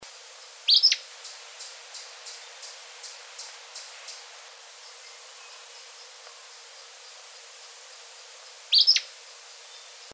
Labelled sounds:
Acadian Flycatcher (Empidonax virescens)
- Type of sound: song
- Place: Pequonnock watershead, Passic Co., NJ, United States
- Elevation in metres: 320
- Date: 1995-06-09
- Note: Natural song (looped once) from a bird in deciduous forest